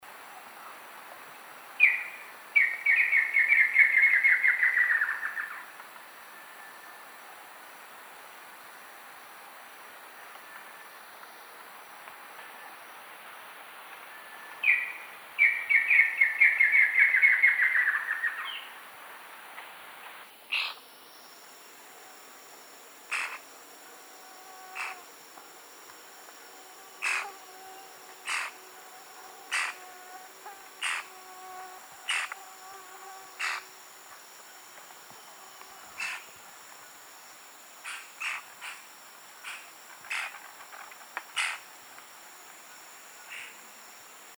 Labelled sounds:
White-lined Antbird (Myrmoborus lophotes)
- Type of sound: call, duet, song
- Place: Rio Chandless, Parque Estadual Chandless, Manoel Urbano, Acre, Brazil
- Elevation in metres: 200
- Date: 2008-02-17 10:00
- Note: DCB 603-4